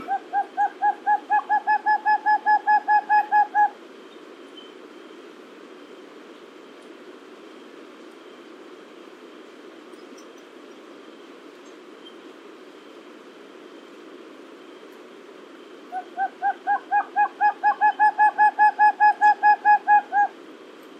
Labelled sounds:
Rufescent Screech Owl (Megascops ingens)
- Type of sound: song
- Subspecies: colombianus
- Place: Otun Quimbaya, Colombia
- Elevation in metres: 2000
- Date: 2017-01-12 04:30